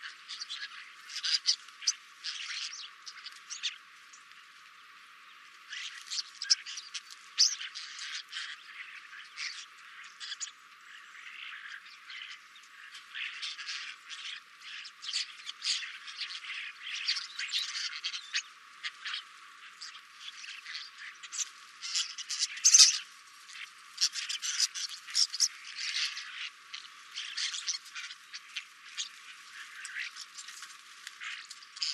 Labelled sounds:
Common Starling (Sturnus vulgaris)
- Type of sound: call